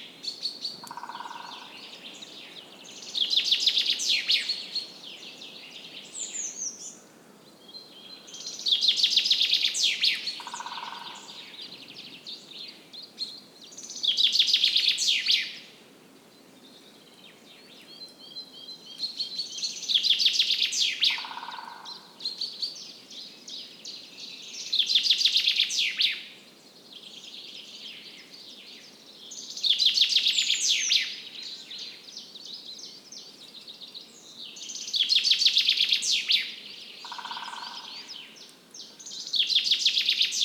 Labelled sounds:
Common Chaffinch (Fringilla coelebs)
- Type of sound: song